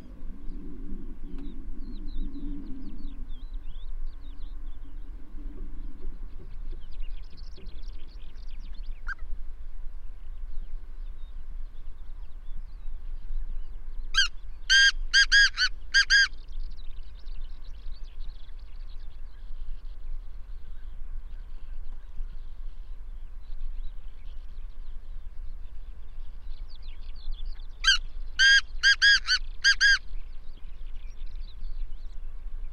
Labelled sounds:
Black Francolin (Francolinus francolinus)
- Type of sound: call